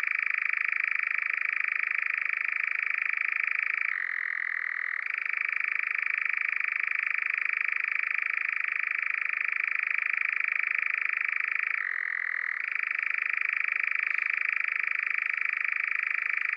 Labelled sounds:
European Nightjar (Caprimulgus europaeus)
- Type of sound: song